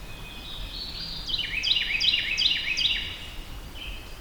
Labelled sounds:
Carolina Wren (Thryothorus ludovicianus)
- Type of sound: song
- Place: Red Bridge Trail, Red River Gorge, Kentucky, United States
- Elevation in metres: 220
- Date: 2018-05-04 12:00